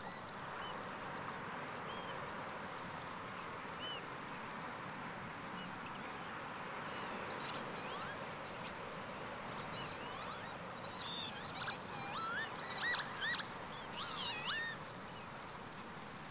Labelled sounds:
Northern Lapwing (Vanellus vanellus)
- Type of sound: nocturnal flight call